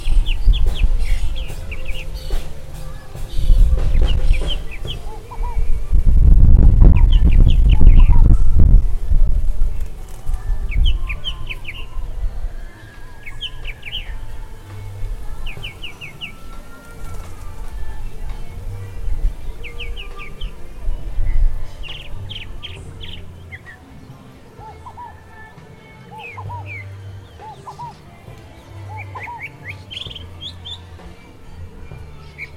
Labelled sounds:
Tropical Mockingbird (Mimus gilvus)
- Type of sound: call, song
- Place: Aparta Hotel el Oasis, Taganga, Santa Marta, Magdalena, Colombia
- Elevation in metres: 70
- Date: 2017-01-10 08:00
- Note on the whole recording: one individual was seen and heard on arid scrub near to apartahotel el Oasis , a great hotel to rest in Taganga, Santa Marta. Recording distance was 7 meters